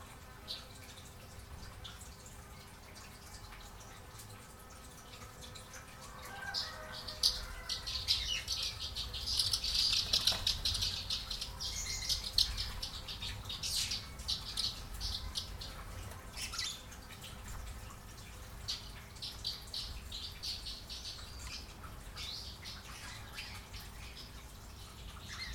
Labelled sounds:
Eurasian Crag Martin (Ptyonoprogne rupestris)